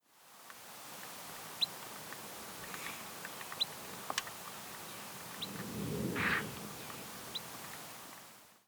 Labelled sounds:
White-browed Ground Tyrant (Muscisaxicola albilora)
- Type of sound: call
- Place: Distrito Metropolitano de Quito, Napo, Ecuador
- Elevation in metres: 4000
- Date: 2015-02-27 15:30
- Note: Close to the abandoned house by the road. Sennheiser ME66 +FEL 3.5 MX + Sony M10; high-pass filter (1500Hz, 6dB)